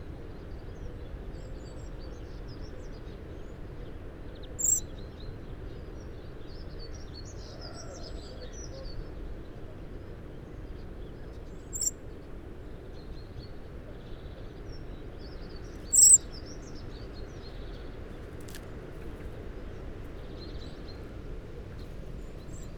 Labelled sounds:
Common Blackbird (Turdus merula)
- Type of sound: call